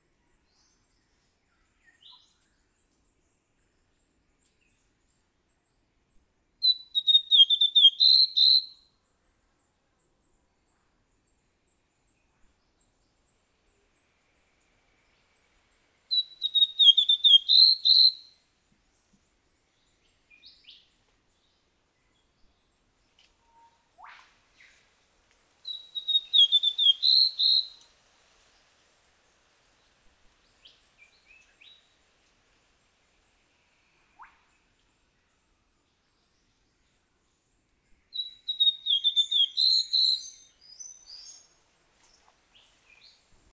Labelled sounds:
Rose Robin (Petroica rosea)
- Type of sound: song